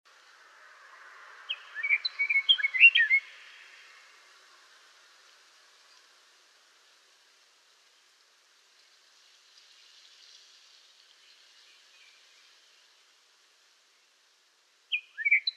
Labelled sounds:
Scott's Oriole (Icterus parisorum)
- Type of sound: song
- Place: Portal, Arizona, United States
- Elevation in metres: 1400
- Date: 2015-05-06 16:20